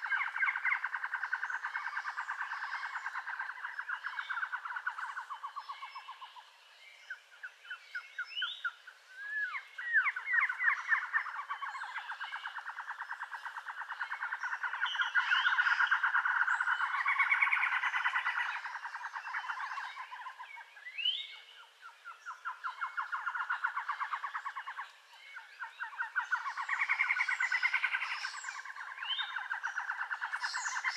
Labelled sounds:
Citreoline Trogon (Trogon citreolus)